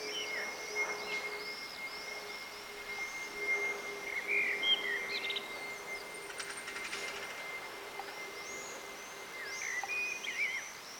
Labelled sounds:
Common Swift (Apus apus)